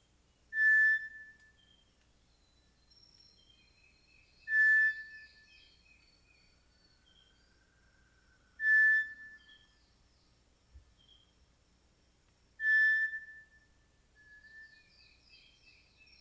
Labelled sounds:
Cinereous Tinamou (Crypturellus cinereus)
- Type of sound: song